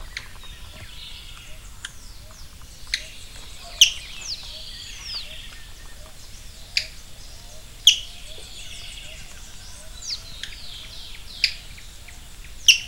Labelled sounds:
Pearly-vented Tody-Tyrant (Hemitriccus margaritaceiventer)
- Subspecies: wuchereri